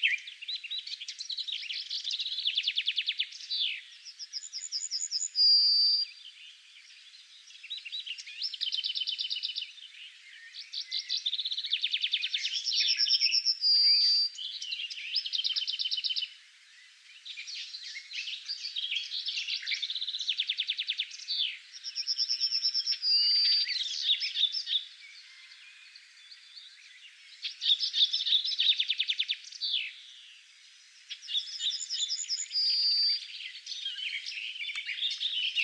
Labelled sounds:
Garden Warbler (Sylvia borin)
- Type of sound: song